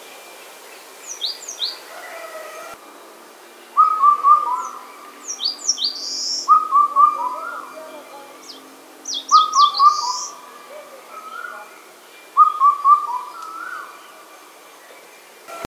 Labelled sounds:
Eastern Crowned Warbler (Phylloscopus coronatus)
- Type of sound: song